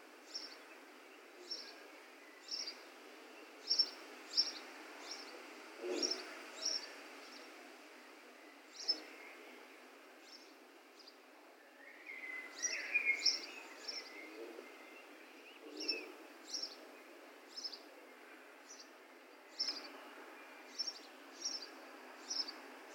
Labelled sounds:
House Sparrow (Passer domesticus)